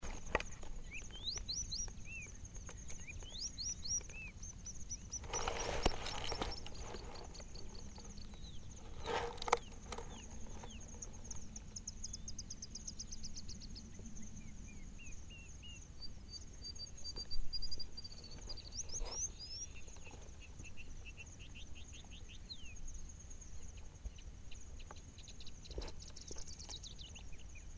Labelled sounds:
Singing Bush Lark (Mirafra cantillans)
- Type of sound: song
- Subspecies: cantillans
- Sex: male
- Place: saldi pond nagnath road amreli gujarat, India
- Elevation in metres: 100
- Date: 2016-08-17 12:30